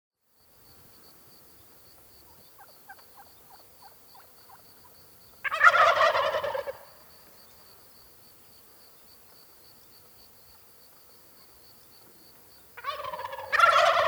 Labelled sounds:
Wild Turkey (Meleagris gallopavo)
- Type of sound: call
- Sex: male
- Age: adult
- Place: Indian Valley Rd, Monterey County, California, United States
- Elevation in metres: 500
- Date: 2022-04-06 09:56
- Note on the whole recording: six males calling in unison to four females